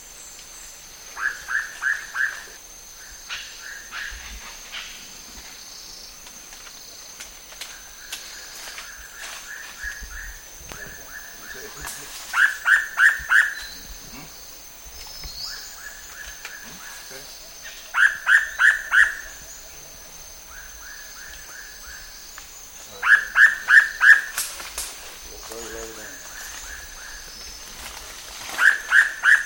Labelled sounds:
Azure-breasted Pitta (Pitta steerii)
- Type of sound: song